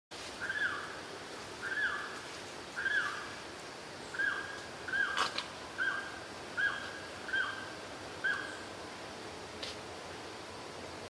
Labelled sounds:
Limpkin (Aramus guarauna)
- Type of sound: call
- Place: Terra de Areia, Rio Grande do Sul, Brazil
- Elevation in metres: 20
- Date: 2011-07-16 08:00